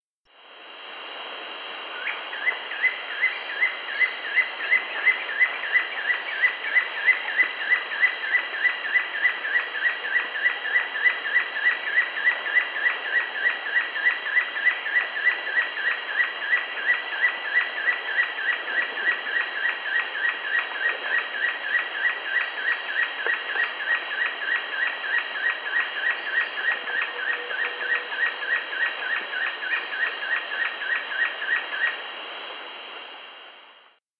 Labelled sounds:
Spotted Puffbird (Bucco tamatia)
- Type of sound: song
- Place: BDFFP, Amazonas state, Brazil
- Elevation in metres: 110